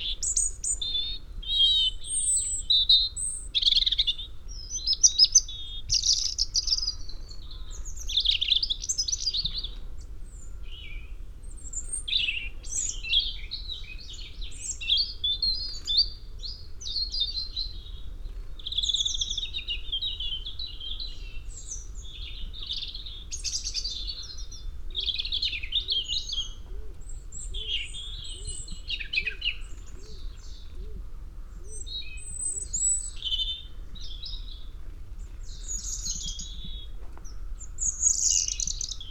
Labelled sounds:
European Robin (Erithacus rubecula)
- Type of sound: song